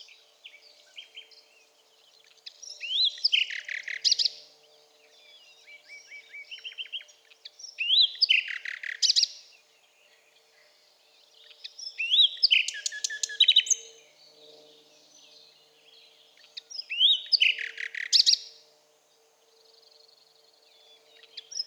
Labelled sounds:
Common Nightingale (Luscinia megarhynchos)
- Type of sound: song